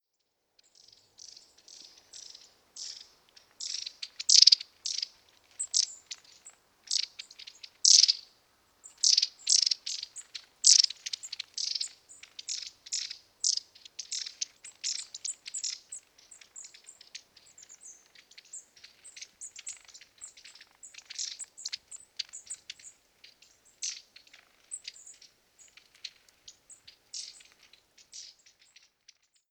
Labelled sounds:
Long-tailed Tit (Aegithalos caudatus)
- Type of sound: call
- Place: Finnbo, Falun Municipality, Dalarnas län, Sweden
- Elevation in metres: 200
- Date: 2019-12-01 11:30